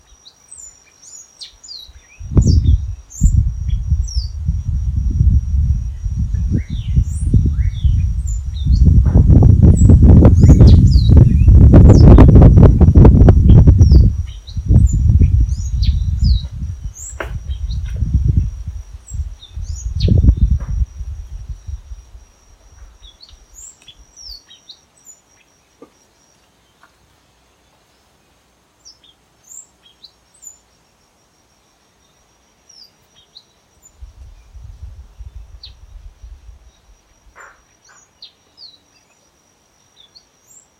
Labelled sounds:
Crimson-collared Tanager (Ramphocelus sanguinolentus)
- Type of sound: song
- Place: Reserva Natural Privada Chajbaoc, Alta Verapaz, Guatemala
- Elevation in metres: 1300
- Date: 2023-04-06 09:00